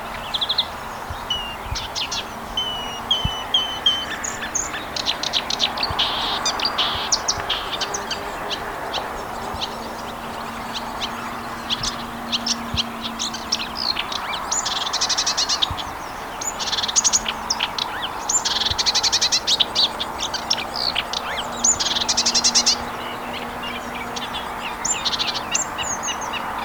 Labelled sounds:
Marsh Warbler (Acrocephalus palustris)
- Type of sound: song